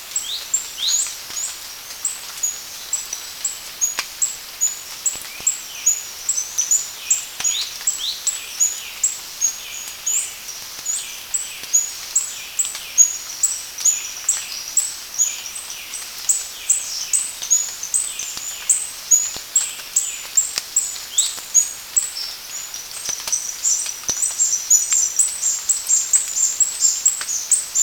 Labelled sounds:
Tawny-bellied Hermit (Phaethornis syrmatophorus)
- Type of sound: song